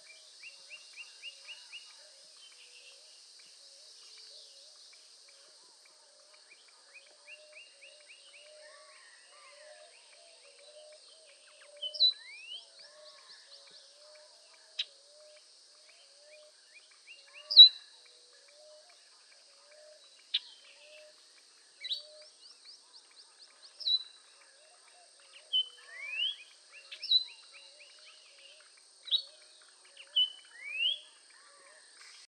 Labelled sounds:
Cinnamon-bellied Saltator (Saltator grandis)
- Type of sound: song